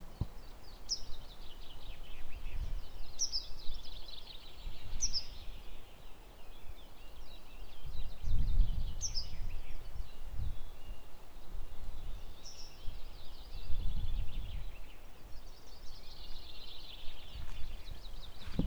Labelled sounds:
Grey Wagtail (Motacilla cinerea)
- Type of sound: call
- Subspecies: patriciae
- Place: Fojo, Corvo, Açores, Portugal
- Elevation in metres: 240
- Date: 2023-05-25 10:26